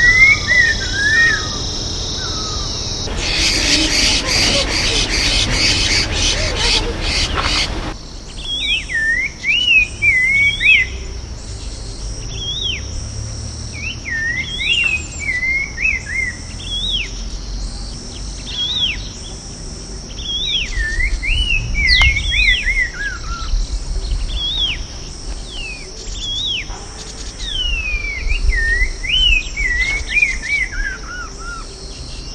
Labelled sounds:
Red-faced Liocichla (Liocichla phoenicea)